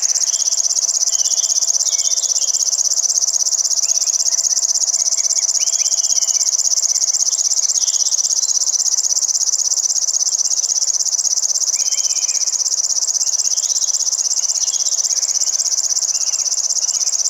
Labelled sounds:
River Warbler (Locustella fluviatilis)
- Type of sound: song